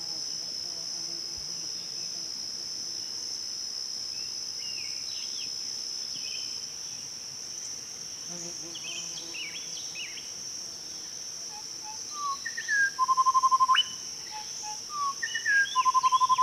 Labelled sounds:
Rufous-and-white Wren (Thryophilus rufalbus)
- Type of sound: song